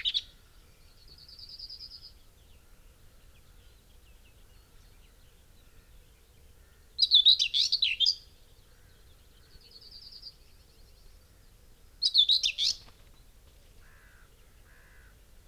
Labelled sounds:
Common Whitethroat (Curruca communis)